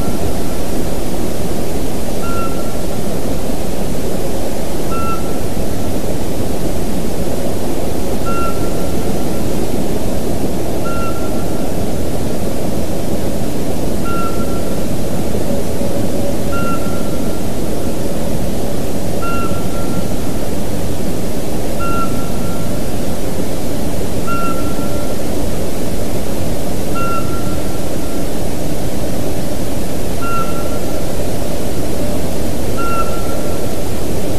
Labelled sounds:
Eurasian Pygmy Owl (Glaucidium passerinum)